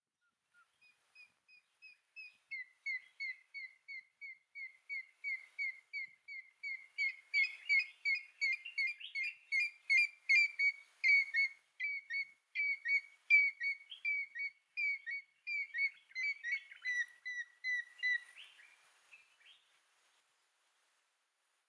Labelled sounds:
African Grey Hornbill (Lophoceros nasutus)
- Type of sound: song
- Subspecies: nasutus
- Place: Kafountine, Bignona, Casamance, Senegal
- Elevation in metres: 5
- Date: 2019-05-19 09:00